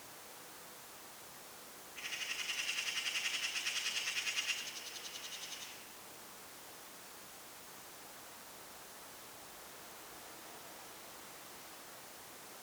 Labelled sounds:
Eurasian Magpie (Pica pica)
- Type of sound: call